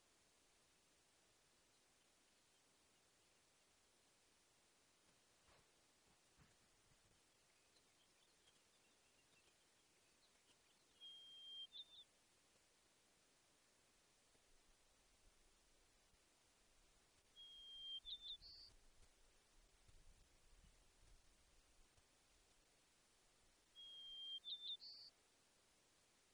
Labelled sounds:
White-crowned Sparrow (Zonotrichia leucophrys)
- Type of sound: song
- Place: Kurupa Lake, Alaska, United States
- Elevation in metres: 936
- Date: 2017-05-21